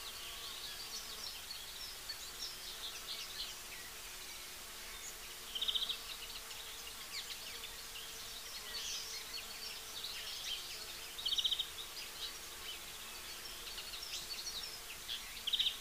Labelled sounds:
Common Linnet (Linaria cannabina)